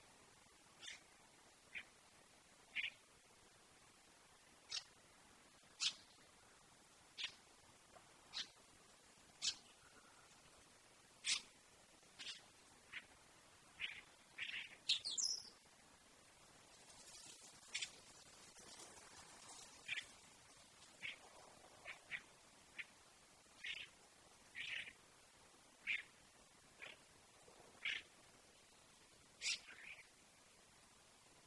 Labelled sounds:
Common Starling (Sturnus vulgaris)